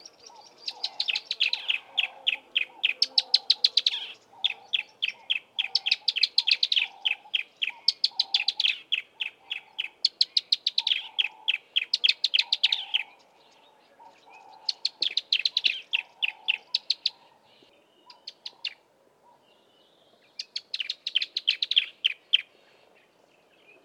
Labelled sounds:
Bar-throated Apalis (Apalis thoracica)
- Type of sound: duet, song
- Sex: female, male
- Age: adult
- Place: Makana Local Municipality (near Grahamstown), Western District, Eastern Cape, South Africa
- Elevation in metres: 200
- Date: 2021-04-17 10:30
- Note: A clear duet by a pair of apalises from bushes in a small wooded valley surrounded by cliffs on a calm warm day in autumn